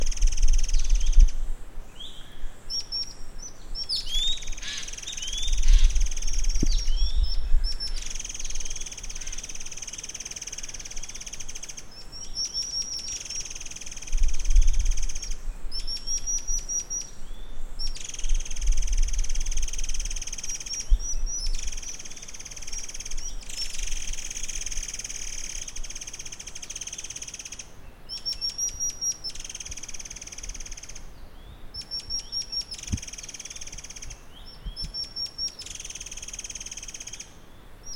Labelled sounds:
Long-tailed Sibia (Heterophasia picaoides)
- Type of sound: call, song
- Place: Doi Lang, Chiang Mai, Thailand
- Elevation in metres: 1700
- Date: 2013-10-23 13:00
- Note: 8 birds feeding in a flowering tree